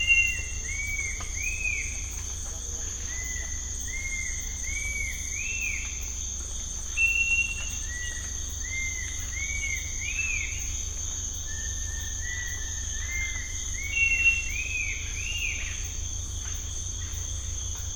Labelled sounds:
Southern Nightingale-Wren (Microcerculus marginatus)
- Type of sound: song